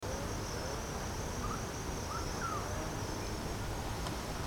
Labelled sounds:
Hooded Berryeater (Carpornis cucullata)
- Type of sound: song
- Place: parque nacional da serra do itajaí, Brazil
- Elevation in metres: 500
- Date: 2010-07-08